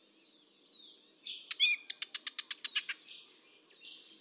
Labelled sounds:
White-bellied Bush Chat (Saxicola gutturalis)
- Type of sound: song
- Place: Camplong Forest Patch, West Timor, Indonesia
- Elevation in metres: 240
- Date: 2017-06-17 08:00